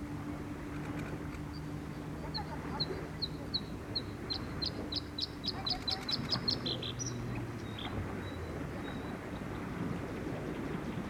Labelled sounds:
Bluethroat (Luscinia svecica)
- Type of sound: song